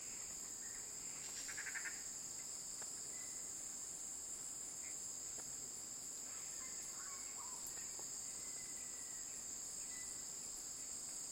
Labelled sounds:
Grey Antbird (Cercomacra cinerascens)
- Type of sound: song
- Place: Saul, St Laurent Du Maroni, French Guiana
- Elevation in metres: 210
- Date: 2012-09-15 13:43